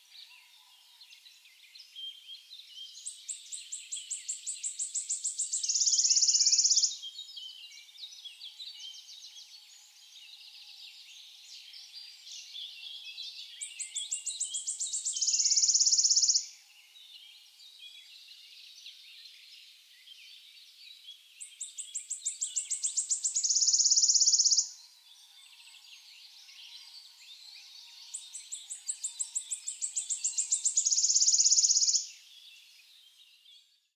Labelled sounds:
Wood Warbler (Phylloscopus sibilatrix)
- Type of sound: song